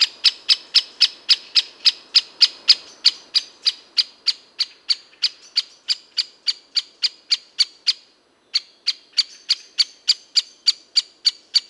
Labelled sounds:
Great Spotted Woodpecker (Dendrocopos major)
- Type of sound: alarm call